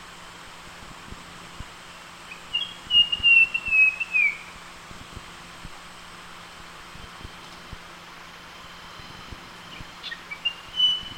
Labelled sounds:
Northern Fantail (Rhipidura rufiventris)